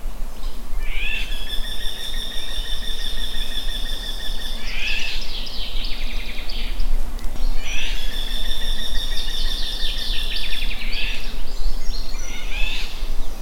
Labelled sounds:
Eurasian Golden Oriole (Oriolus oriolus)